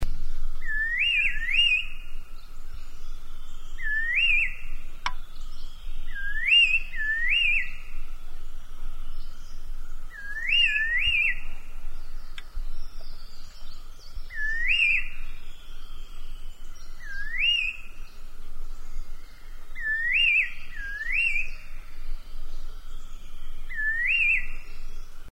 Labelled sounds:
Chestnut-crowned Laughingthrush (Trochalopteron erythrocephalum)
- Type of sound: song
- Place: Eaglenest Wildlife Sanctuary, Arunachal Pradesh, India
- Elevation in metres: 2500
- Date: 2011-04-17 14:30